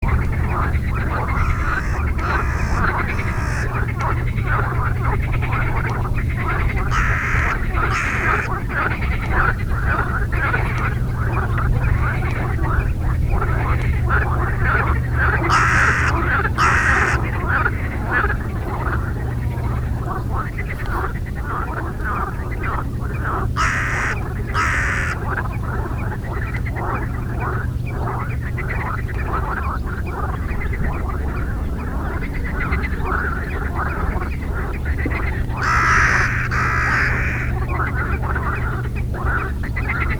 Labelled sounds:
Carrion Crow (Corvus corone)
- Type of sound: call
- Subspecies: orientalis
- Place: Kazaly District, Kyzylorda Province, Kazakhstan
- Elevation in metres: 90
- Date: 2014-05-16 04:00